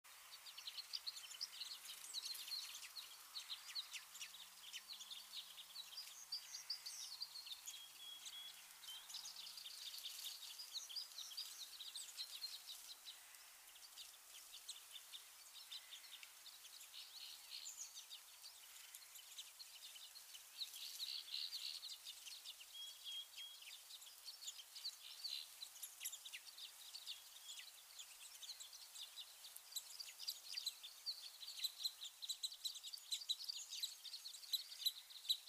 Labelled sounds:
Red Crossbill (Loxia curvirostra)
- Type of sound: call, flight call, song
- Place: refugio de la serpiente, estepa, Sevilla, Andalucía, Spain
- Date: 2015-12-21